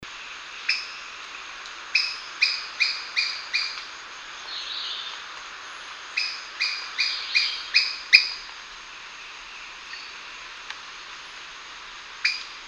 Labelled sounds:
Helmeted Pygmy Tyrant (Lophotriccus galeatus)
- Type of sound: call
- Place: Brownsberg Natuurpark, Brokopondo, Suriname
- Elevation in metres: 480
- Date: 2019-08-06 09:27
- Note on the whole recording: Though bird seen, and believed to be Hemitriccus, conditions of sighting were not ideal (high in foliage), and some doubt is possible over ID